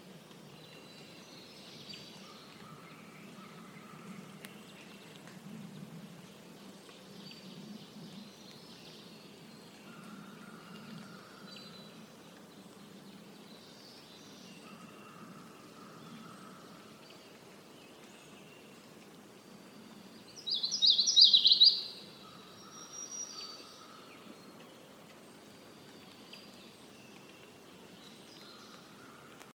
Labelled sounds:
Canada Warbler (Cardellina canadensis)
- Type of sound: song